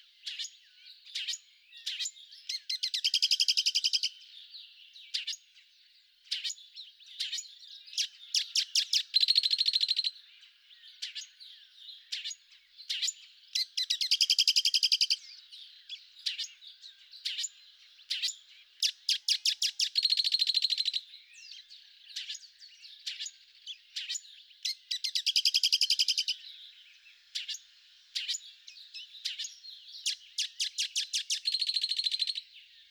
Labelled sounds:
White-throated Towhee (Melozone albicollis)